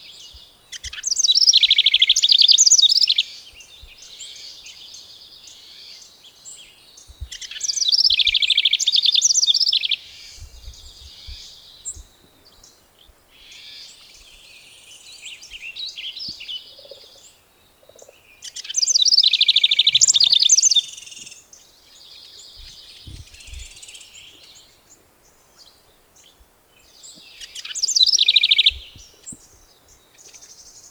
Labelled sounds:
House Wren (Troglodytes aedon)
- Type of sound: song